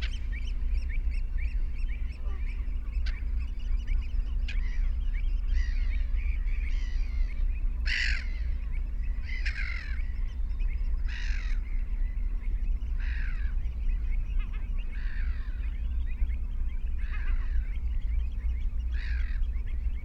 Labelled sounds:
Black-headed Gull (Chroicocephalus ridibundus)